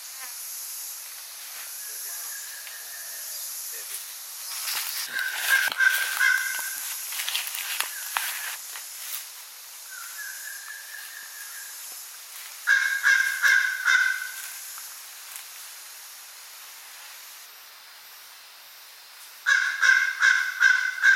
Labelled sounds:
Bismarck Crow (Corvus insularis)
- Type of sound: call
- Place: Garu WMA, West New Britain Province, Papua New Guinea
- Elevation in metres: 30
- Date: 2019-09-16 08:30
- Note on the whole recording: Calls for single individual perched high above in tree